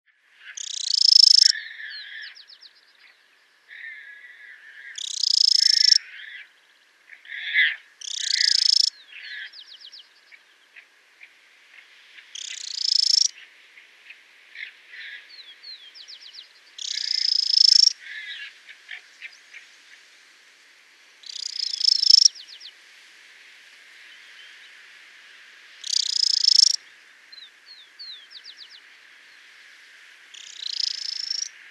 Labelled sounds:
Austral Canastero (Asthenes anthoides)
- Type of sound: song
- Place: Torres del Paine, XII Región, Chile
- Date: 2018-12-13 16:00